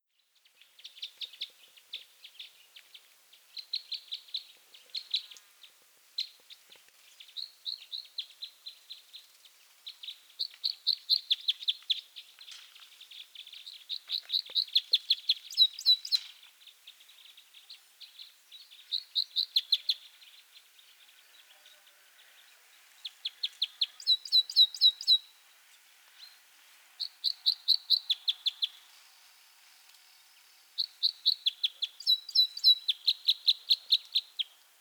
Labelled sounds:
Red Crossbill (Loxia curvirostra)
- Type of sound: song
- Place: Málaga, Málaga, Andalucía, Spain
- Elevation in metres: 900
- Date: 2017-10-12 10:30
- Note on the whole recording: mountain forest with pinetrees ca 10 birds in top of the trees